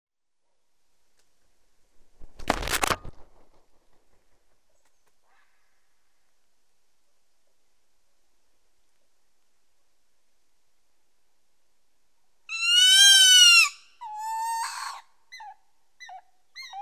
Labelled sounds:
Tawny Owl (Strix aluco)
- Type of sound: call
- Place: Akcja Siemianowka Bird Ringing Station (near Siemianowka), Podlaskie Voivodeship, Poland
- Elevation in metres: 150
- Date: 2020-09-29 00:00
- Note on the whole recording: Collision with the recorder at the begining. Recorded with Wildlife Acousitcs SM4